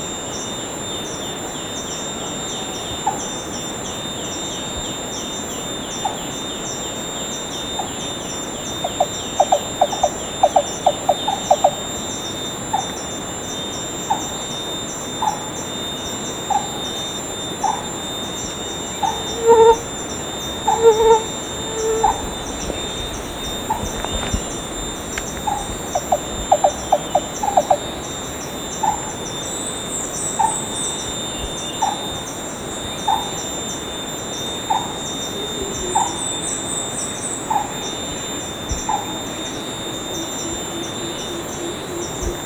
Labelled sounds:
Black-banded Barbet (Psilopogon javensis)
- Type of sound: song